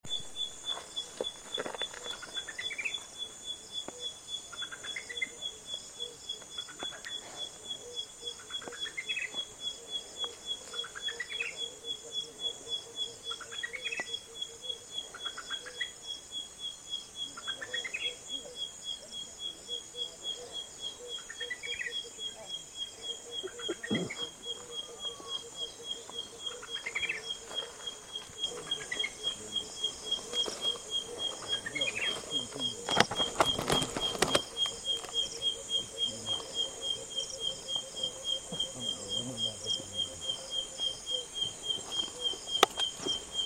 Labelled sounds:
Olive-green Camaroptera (Camaroptera chloronota)
- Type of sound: song
- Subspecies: kelsalli
- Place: Kakum Nationalpark, Ghana
- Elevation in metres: 190
- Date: 2013-03-27 11:00